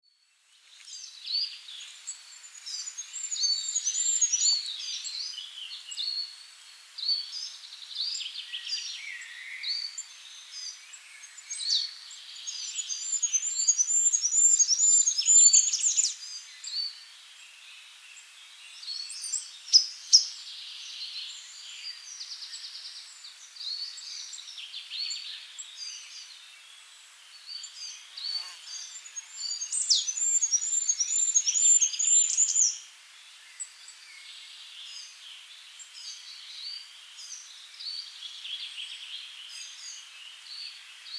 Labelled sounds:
Goldcrest (Regulus regulus)
- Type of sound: song
- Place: Naturpark Stromberg-Heuchelberg, Baden-Württemberg, Germany
- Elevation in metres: 340
- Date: 2014-05-09